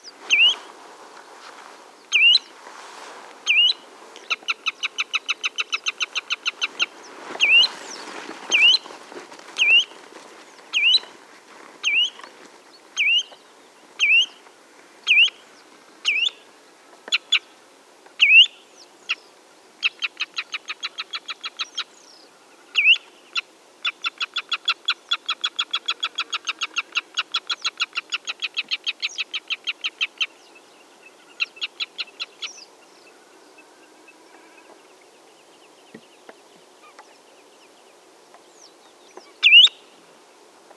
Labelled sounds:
Spotted Redshank (Tringa erythropus)
- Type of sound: alarm call, call, song
- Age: adult
- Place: Kautokeino kommune, Finnmark, Norway
- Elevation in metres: 320
- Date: 2021-07-03 04:30